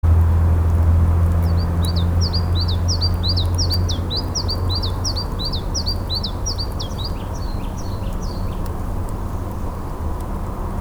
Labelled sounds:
Common Chiffchaff (Phylloscopus collybita)
- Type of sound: song
- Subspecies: tristis
- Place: Beloretskiy rayon, Respublika Bashkortostan, Russian Federation
- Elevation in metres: 600
- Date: 2016-05-04 16:30